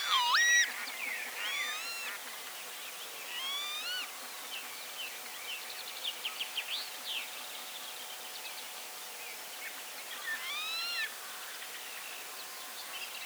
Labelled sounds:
Northern Lapwing (Vanellus vanellus)